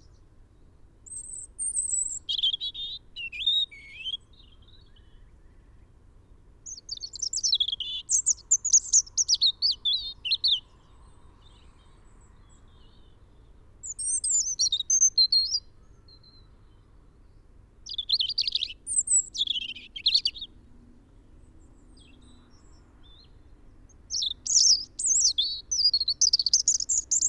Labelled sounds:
European Robin (Erithacus rubecula)
- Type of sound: song